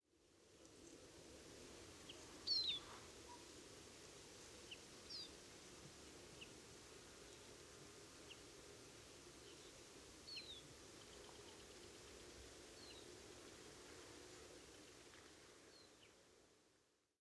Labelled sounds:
Eurasian Siskin (Spinus spinus)
- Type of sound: call
- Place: El Garraf (near Sitges), Barcelona, Catalunya, Spain
- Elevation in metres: 340
- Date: 2020-01-02 17:00